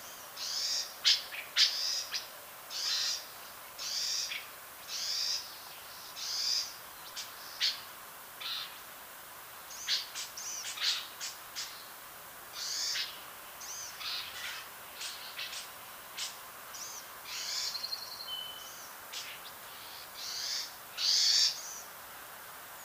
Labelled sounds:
Bewick's Wren (Thryomanes bewickii)